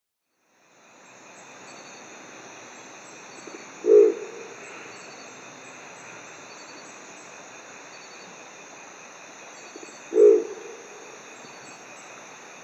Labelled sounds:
Crested Owl (Lophostrix cristata)
- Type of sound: song
- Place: Sinop, Mato Grosso, Brazil
- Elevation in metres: 360
- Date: 2016-07-30 19:30